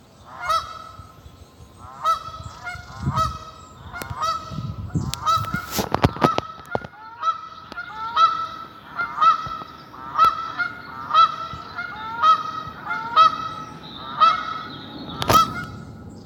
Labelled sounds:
Canada Goose (Branta canadensis)
- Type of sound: call
- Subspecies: canadensis
- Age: adult
- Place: Brentford, Greater London, England, United Kingdom
- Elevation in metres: 10
- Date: 2023-06-03 11:12